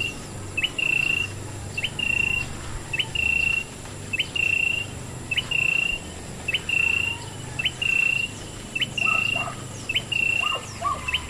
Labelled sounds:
Grey-backed Tailorbird (Orthotomus derbianus)
- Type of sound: song